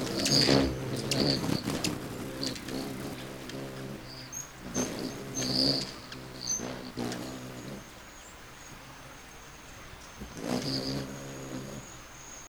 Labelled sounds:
Black-chinned Hummingbird (Archilochus alexandri)
- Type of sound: call